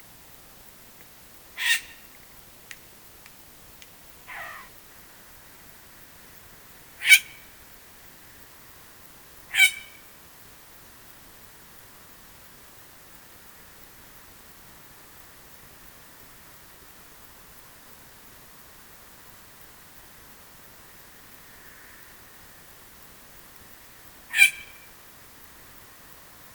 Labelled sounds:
Long-eared Owl (Asio otus)
- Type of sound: Harsh call
- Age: adult
- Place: Great Britain (near Little Haywood), Staffordshire, England, United Kingdom
- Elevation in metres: 70
- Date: 2022-11-19 06:29
- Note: Recorded on unattended AudioMoth no filtering